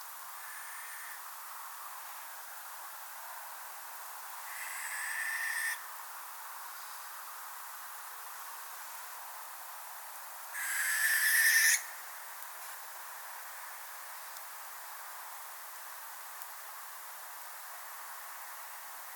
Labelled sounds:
Western Barn Owl (Tyto alba)
- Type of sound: call
- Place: Pinhal da Gelfa (near Vila Praia de Âncora), Caminha, Viana do Castelo, Portugal
- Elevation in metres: 10
- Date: 2022-01-14 18:59